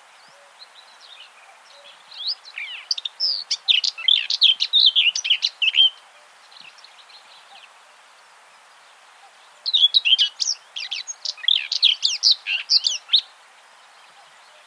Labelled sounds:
Common Whitethroat (Curruca communis)
- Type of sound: song